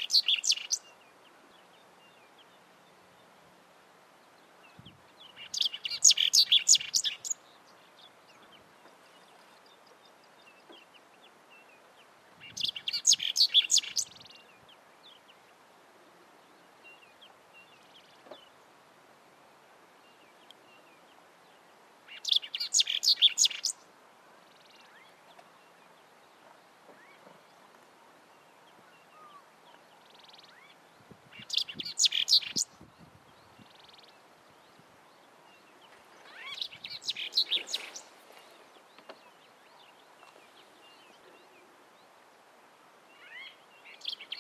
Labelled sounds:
Lark-like Bunting (Emberiza impetuani)
- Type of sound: song